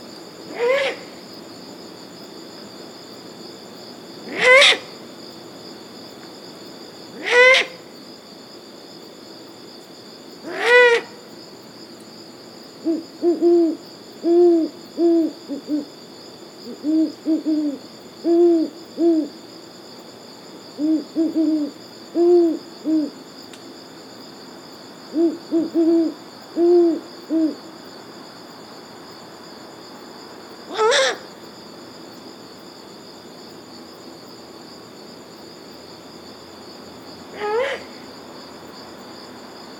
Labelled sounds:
Great Horned Owl (Bubo virginianus)
- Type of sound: call
- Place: East Loma Alta Drive, Altadena, Los Angeles County, California, United States
- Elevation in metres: 460
- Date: 2020-10-14 20:28